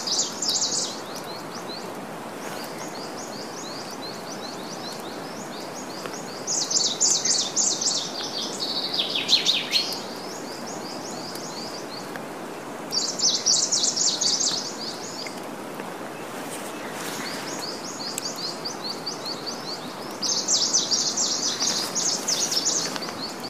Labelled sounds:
Green Warbler (Phylloscopus nitidus)
- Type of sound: song